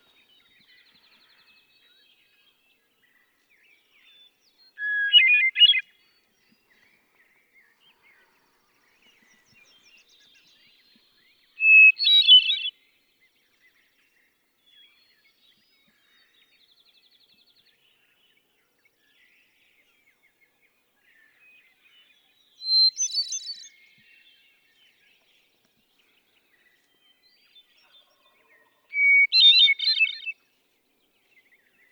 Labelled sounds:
Hermit Thrush (Catharus guttatus)
- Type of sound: song